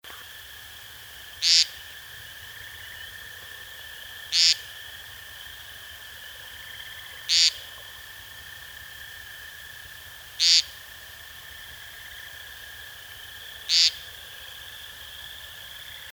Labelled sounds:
American Woodcock (Scolopax minor)
- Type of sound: call
- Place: Tama (near Burlington), Des Moines, Iowa, United States
- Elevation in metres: 220
- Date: 2019-04-16 22:30
- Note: About 40ft away in tall grass prairie